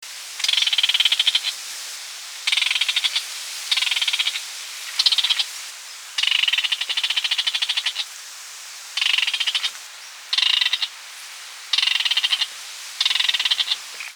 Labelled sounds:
Great Reed Warbler (Acrocephalus arundinaceus)
- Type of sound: alarm call
- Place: Marwice, Gmina Widuchowa, Województwo zachodniopomorskie, Poland
- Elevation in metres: 0
- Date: 2018-06-14 10:00